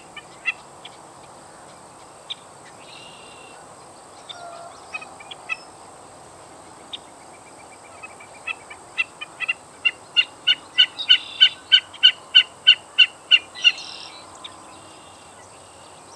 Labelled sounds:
Wilson's Snipe (Gallinago delicata)